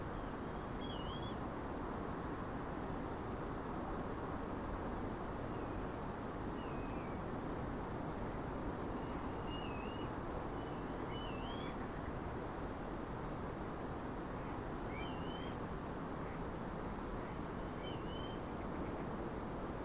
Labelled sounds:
Grey Plover (Pluvialis squatarola)
- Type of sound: nocturnal flight call
- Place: Kerlouan, France
- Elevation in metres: 10
- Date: 2023-10-20 00:00